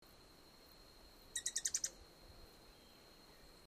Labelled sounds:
Red-faced Spinetail (Cranioleuca erythrops)
- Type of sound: song
- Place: Alto Galapagos, Colombia
- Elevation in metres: 1800
- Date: 2010-01-31 08:00